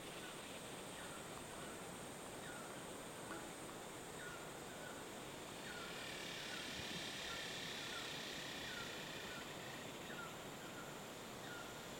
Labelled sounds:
Yellow-throated Toucan (Ramphastos ambiguus)
- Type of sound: song
- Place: Alto río Yurayaco, La Esmeralda, San José de la Fragua, Caquetá, Colombia
- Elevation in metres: 1000
- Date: 2000-09-01